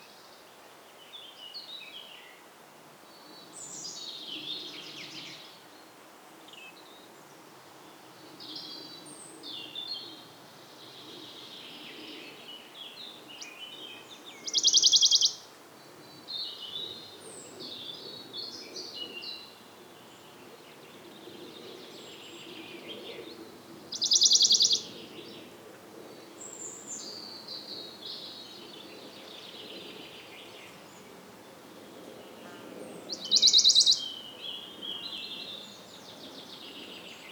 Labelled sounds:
Western Bonelli's Warbler (Phylloscopus bonelli)
- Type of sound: song